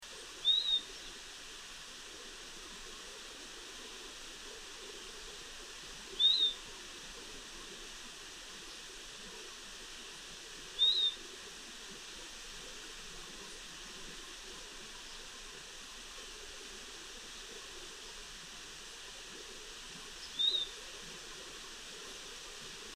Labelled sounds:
Piratic Flycatcher (Legatus leucophaius)
- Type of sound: song
- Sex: male
- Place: Quebrada la Honda, zona 1, Ibagué, Tolima, Colombia
- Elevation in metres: 850
- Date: 2017-07-20 15:11